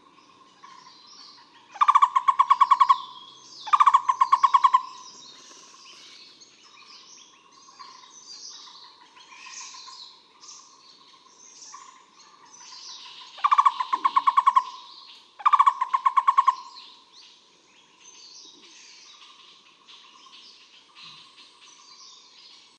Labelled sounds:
Chinese Barbet (Psilopogon faber)
- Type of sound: song